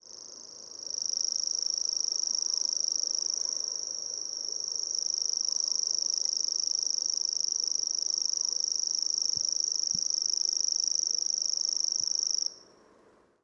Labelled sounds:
Common Grasshopper Warbler (Locustella naevia)
- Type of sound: song
- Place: Ängsbacka, Umeå Municipality, Västerbottens län, Sweden
- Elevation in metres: 0
- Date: 2019-07-14 22:00